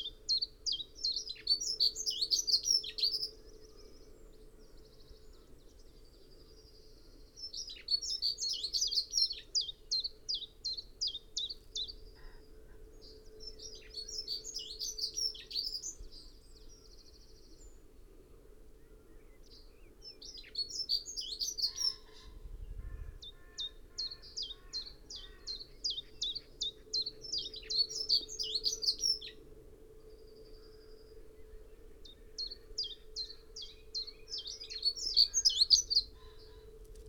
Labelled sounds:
Common Chiffchaff (Phylloscopus collybita)
- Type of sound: song